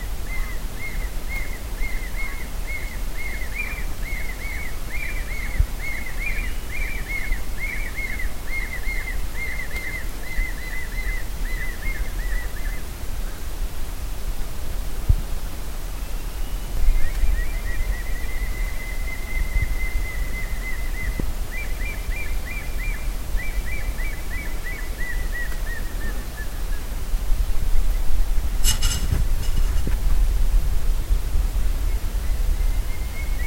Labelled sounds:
Spotted Thick-knee (Burhinus capensis)
- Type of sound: call